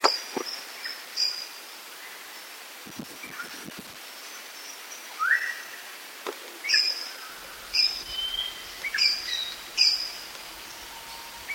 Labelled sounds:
Moluccan Starling (Aplonis mysolensis)
- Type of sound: call
- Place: Buru, Indonesia
- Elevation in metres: 730
- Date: 1998-12-28
- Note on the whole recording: Previously published on AVoCet as AV4149. Certainty: slightly less than 100%. ID determined by: bird only seen in silhouette but judging by the tail I would say this is Moluccan Starling [Ed.: only one XC cut, 19772 for comparison; some similarities but not compelling; not very similar to several PCR A. metallica recordings from New Britain]. GPS: known to be from Mada area. Habitat: in primary forest. noise reduction